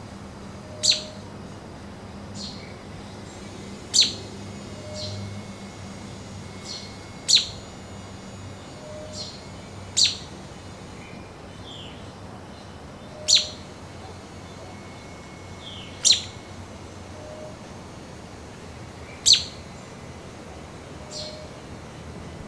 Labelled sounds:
Black-faced Antbird (Myrmoborus myotherinus)
- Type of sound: call